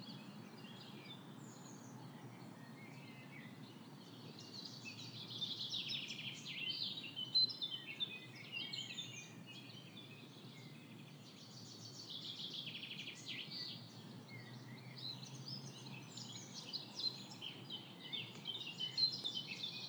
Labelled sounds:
Eurasian Blackcap (Sylvia atricapilla)